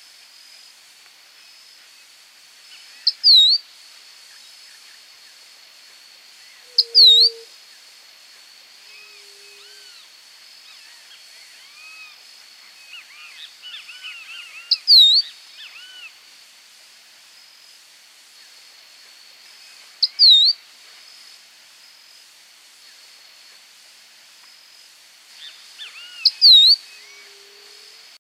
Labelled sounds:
Spot-tailed Nightjar (Hydropsalis maculicaudus)
- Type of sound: song